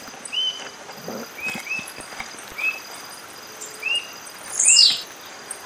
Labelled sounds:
Rufous-tailed Jacamar (Galbula ruficauda)
- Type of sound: call
- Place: Silvânia, Goiás, Floresta Nacional de Silvânia., Brazil
- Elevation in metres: 950
- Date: 2022-03-11 9:27